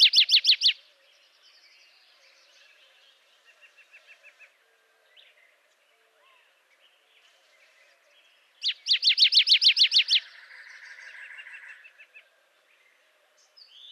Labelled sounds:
Canyon Towhee (Melozone fusca)
- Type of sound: song